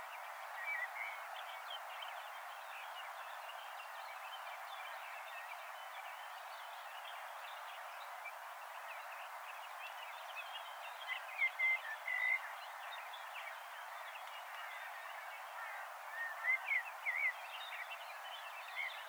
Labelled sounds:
Common Blackbird (Turdus merula)
- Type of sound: song